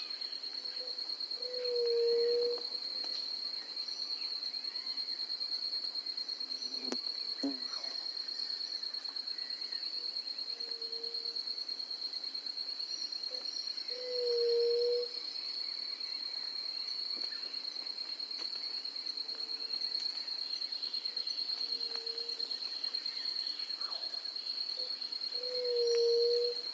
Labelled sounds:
White-tipped Dove (Leptotila verreauxi)
- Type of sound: song
- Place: Reserva Ecológica de Guapi Açu (REGUA), RJ, Brazil
- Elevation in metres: 30
- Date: 2015-08-26 08:30